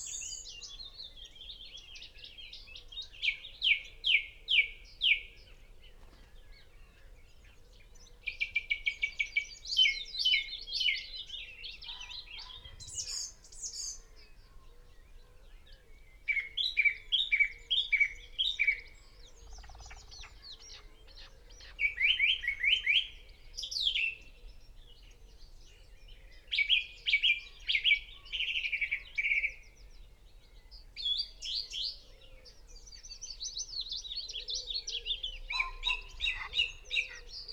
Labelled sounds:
Song Thrush (Turdus philomelos)
- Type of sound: song